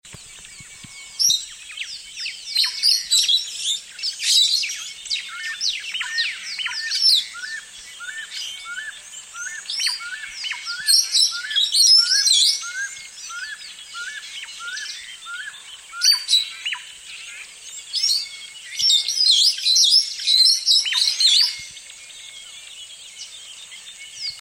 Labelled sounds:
Meyer's Parrot (Poicephalus meyeri)
- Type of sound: call
- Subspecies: damarensis
- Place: Mahango Game Park, Namibia
- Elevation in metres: 1000
- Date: 2009-11-20 5:50